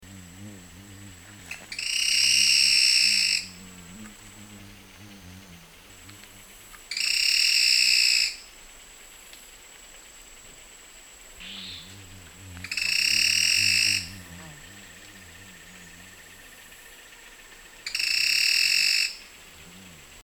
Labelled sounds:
Snethlage's Tody-Tyrant (Hemitriccus minor)
- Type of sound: song
- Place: Baures, Itenez, Beni Department, Bolivia
- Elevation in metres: 170
- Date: 2019-12-24 08:25